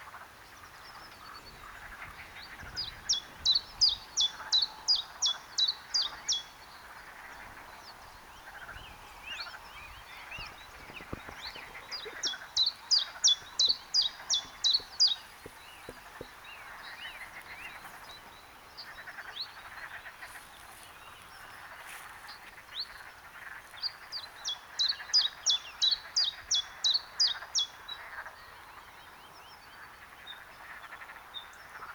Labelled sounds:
Common Chiffchaff (Phylloscopus collybita)
- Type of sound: song
- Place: Gmina Osieczna (near Witosław), Leszno County, Greater Poland Voivodeship, Poland
- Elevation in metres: 70
- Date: 2024-04-06 09:30
- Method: in the hand